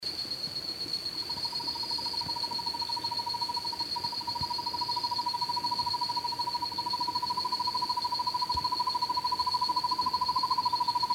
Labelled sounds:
Buff-fronted Owl (Aegolius harrisii)
- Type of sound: song
- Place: Azuay: upper Yunguilla Valley, Ecuador
- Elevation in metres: 1650
- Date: 2007-03-03 20:10
- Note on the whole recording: extract from longer recording